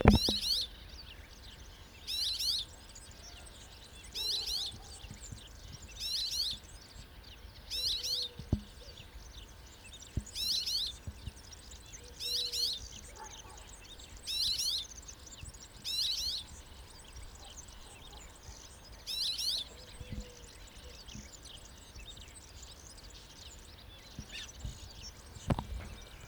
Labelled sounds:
Rock Sparrow (Petronia petronia)
- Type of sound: call, flight call
- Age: adult
- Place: Boujan-sur-Libron, Hérault, Occitanie, France
- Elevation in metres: 60
- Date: 2020-05-03 20:30